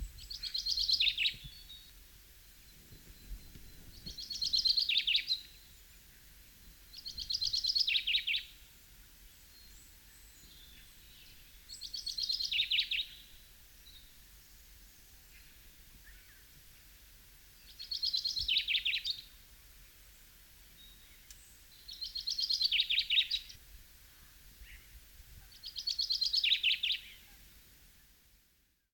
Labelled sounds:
Common Chaffinch (Fringilla coelebs)